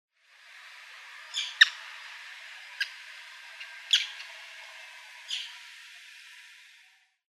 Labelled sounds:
Roseate Tern (Sterna dougallii)
- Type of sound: flight call
- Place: Marathon, Monroe, Florida, United States
- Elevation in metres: 0
- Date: 2013-07-04 08:55
- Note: flying between buildings where Roseate and Least Terns hang out and I presume they nest, windy and lots of nearby traffic at this location